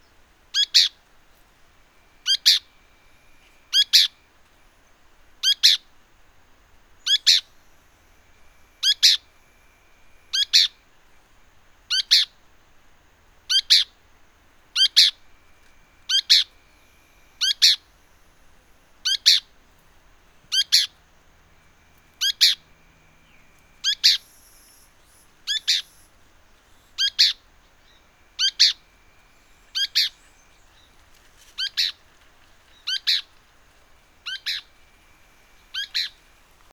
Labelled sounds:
Pale-breasted Spinetail (Synallaxis albescens)
- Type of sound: song